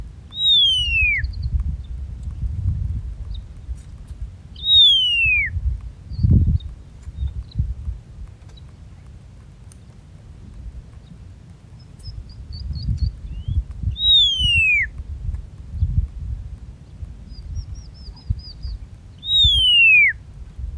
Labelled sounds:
Cape Long-billed Lark (Certhilauda curvirostris)
- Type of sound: call
- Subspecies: falcirostris
- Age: adult
- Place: Port Nolloth, Namakwa, Northern Cape, South Africa
- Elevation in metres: 30
- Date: 2020-10-28 09:30